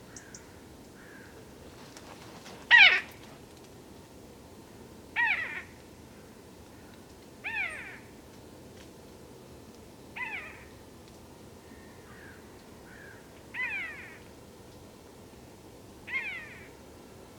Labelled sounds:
Common Buzzard (Buteo buteo)
- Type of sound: call, flight call
- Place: Limours, Essonne, Île-de-France, France
- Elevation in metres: 180
- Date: 2020-08-16 06:30
- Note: *** end of the call